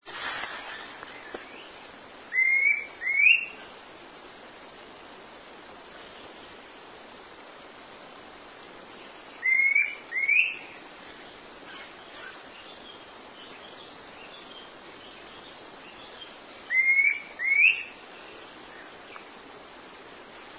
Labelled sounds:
Santa Marta Antpitta (Grallaria bangsi)
- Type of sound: song
- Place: Sierra Nevada de Santa Marta, Reserva Natural la Cumbre, Colombia
- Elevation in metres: 2300
- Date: 2010-02-21 10:20